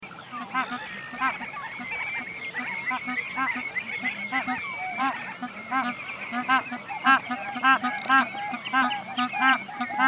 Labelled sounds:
Bar-headed Goose (Anser indicus)
- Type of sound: call
- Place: Bayankhongor, Mongolia
- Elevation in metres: 1300
- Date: 2017-05-29 07:15